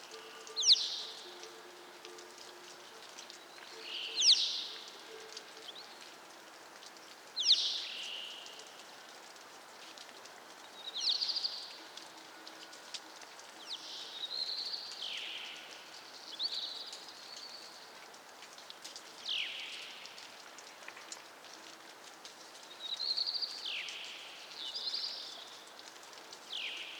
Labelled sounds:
Alpine Chough (Pyrrhocorax graculus)
- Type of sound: flight call
- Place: Le Reposoir, Haute-Savoie, Auvergne-Rhône-Alpes, France
- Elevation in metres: 1900
- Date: 2020-06-11 07:00